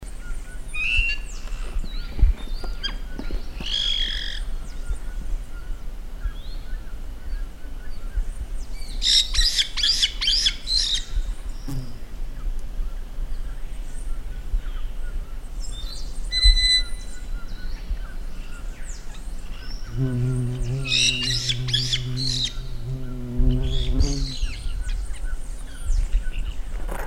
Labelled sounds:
White-bellied Parrot (Pionites leucogaster)
- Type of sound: call
- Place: Cristalino Jungle Lodge, MT, Brazil
- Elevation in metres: 250
- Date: 2006-07-23 07:30